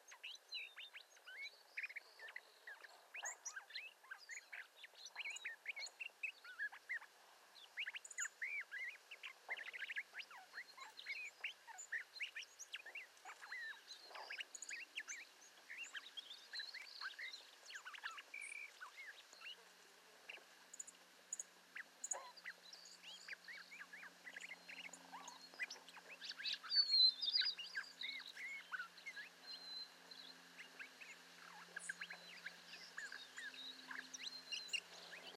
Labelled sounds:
Curve-billed Thrasher (Toxostoma curvirostre)
- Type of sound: whisper song